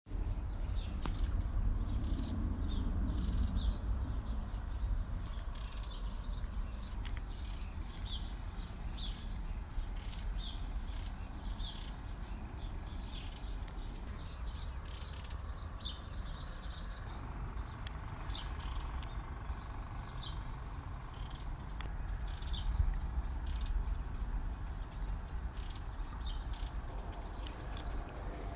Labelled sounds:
Moltoni's Warbler (Curruca subalpina)
- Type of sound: call
- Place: Ġnien l-Għarusa tal-Mosta, Mosta, Malta
- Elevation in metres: 60
- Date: 2022-04-03 12:30